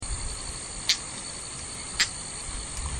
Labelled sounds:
Wren-like Rushbird (Phleocryptes melanops)
- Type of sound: call
- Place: Banhado do Maçarico region, Rio Grande, Rio Grande do Sul, Brazil
- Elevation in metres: 8
- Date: 2012-05-09 11:00
- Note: In bullrush patch